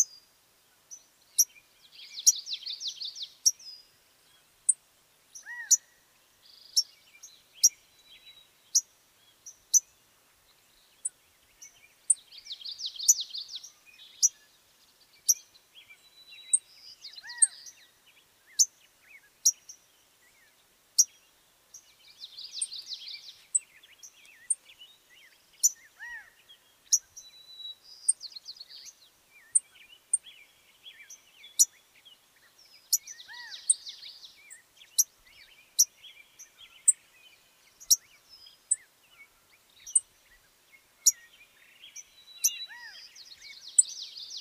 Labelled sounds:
White-crowned Sparrow (Zonotrichia leucophrys)
- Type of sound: call